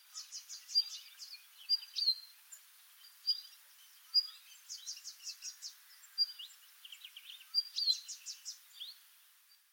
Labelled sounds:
Southern Double-collared Sunbird (Cinnyris chalybeus)
- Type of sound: call
- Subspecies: chalybeus
- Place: Kirstenbosch Botanical Garden, Cape Town, Western Cape, South Africa
- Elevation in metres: 130
- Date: 2016-11-12 09:30